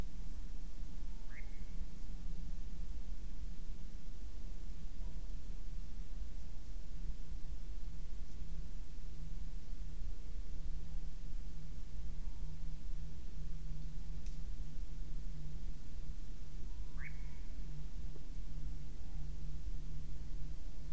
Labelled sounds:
European Nightjar (Caprimulgus europaeus)
- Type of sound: flight call
- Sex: male
- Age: adult
- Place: Bishops Wood, near Chipnall, Shropshire/Staffordshire, England, United Kingdom
- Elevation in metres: 140
- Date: 2020-06-03 22:30